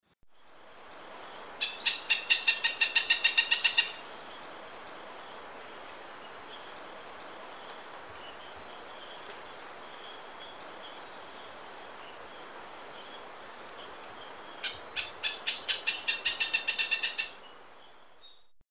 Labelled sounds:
Lineated Foliage-gleaner (Syndactyla subalaris)
- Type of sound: song
- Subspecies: subalaris
- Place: Pichincha: Tandayapa ridge 3 km SSW Tandayapa, Ecuador
- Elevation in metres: 2200